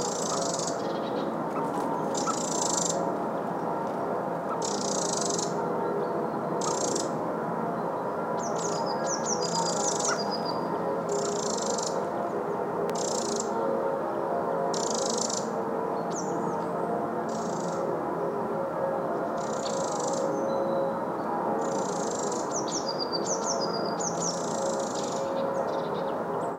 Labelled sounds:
Eurasian Wren (Troglodytes troglodytes)
- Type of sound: call